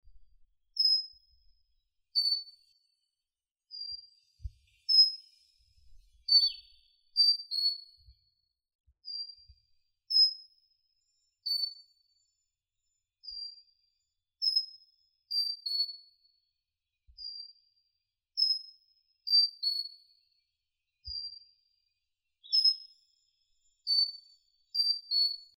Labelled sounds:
Pygmy Cupwing (Pnoepyga pusilla)
- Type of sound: song
- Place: ShengTangShan, Laibin Shi, Guangxi Zhuangzuzizhiqu, China
- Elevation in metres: 1600
- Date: 2020-06-26 13:00